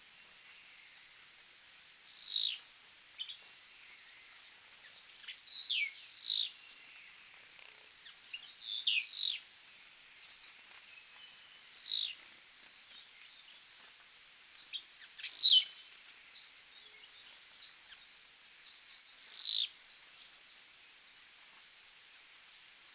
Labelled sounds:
Long-tailed Bush Warbler (Locustella caudata)
- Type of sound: call